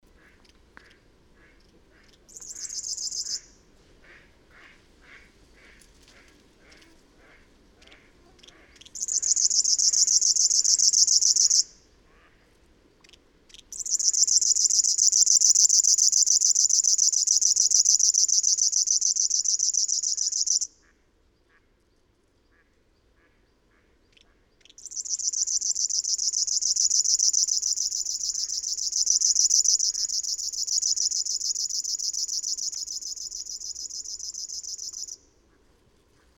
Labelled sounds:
River Warbler (Locustella fluviatilis)
- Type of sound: song
- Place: Uppsala, Uppsala, Uppsala län, Sweden
- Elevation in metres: 0
- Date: 2018-06-14 22:30